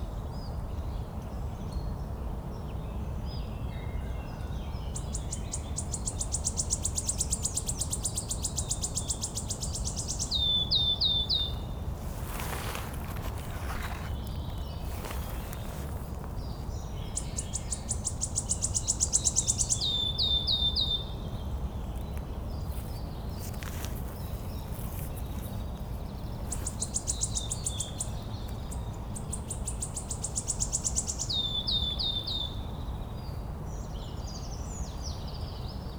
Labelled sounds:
Wood Warbler (Phylloscopus sibilatrix)
- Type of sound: song